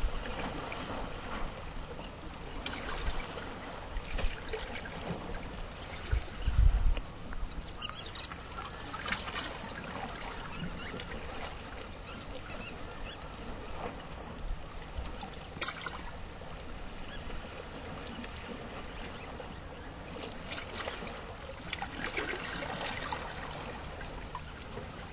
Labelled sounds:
Surfbird (Calidris virgata)
- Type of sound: call